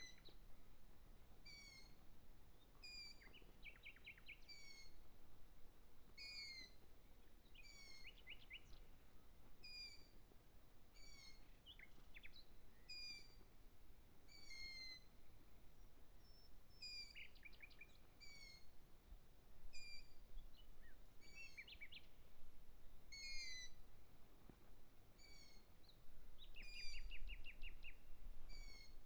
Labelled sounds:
Long-eared Owl (Asio otus)